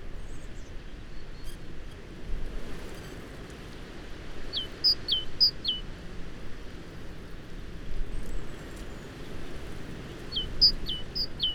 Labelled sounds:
Great Tit (Parus major)
- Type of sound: song